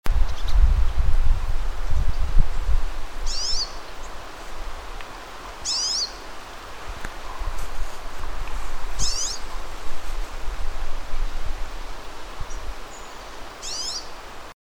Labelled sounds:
Pine Siskin (Spinus pinus)